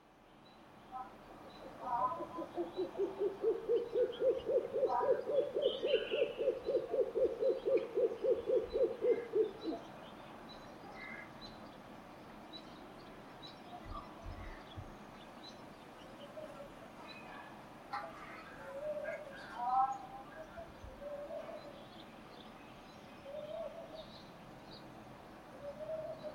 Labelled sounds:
Speckled Pigeon (Columba guinea)
- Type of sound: song
- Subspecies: guinea
- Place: Almadies, Ngor, Dakar, Senegal
- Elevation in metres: 10
- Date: 2016-09-12 17:00
- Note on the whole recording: Singing twice, start and end (00:53) of recording; on top of a building